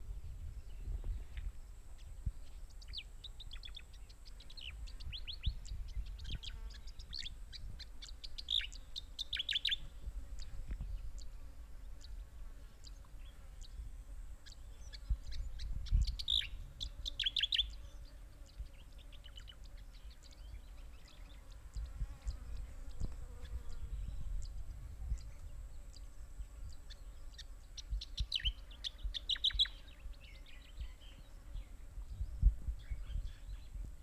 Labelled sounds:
Striated Grassbird (Megalurus palustris)
- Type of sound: song
- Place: Barpak Jungle, Kamrup, Assam, India
- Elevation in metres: 50
- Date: 2019-04-20 09:00